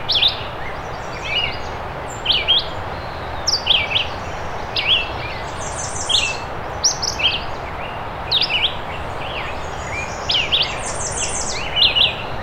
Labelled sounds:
Red-eyed Vireo (Vireo olivaceus)
- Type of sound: song